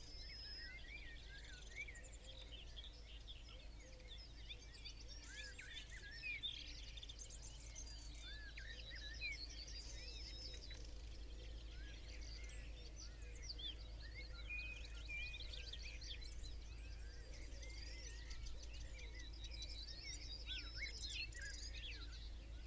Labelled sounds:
Yellowhammer (Emberiza citrinella)